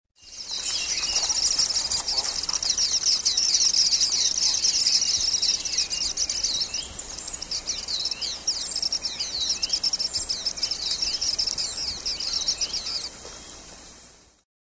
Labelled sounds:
Spot-fronted Swift (Cypseloides cherriei)
- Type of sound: flight call, flight calls
- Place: Napo: upper Cordillera de los Huacamayos, Ecuador
- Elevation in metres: 2250